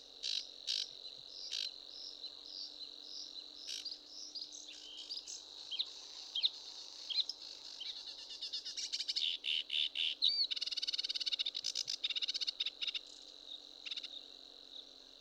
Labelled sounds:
Sedge Warbler (Acrocephalus schoenobaenus)